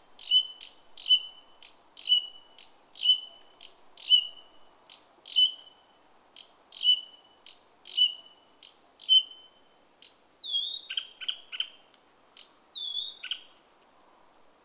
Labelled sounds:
Blyth's Reed Warbler (Acrocephalus dumetorum)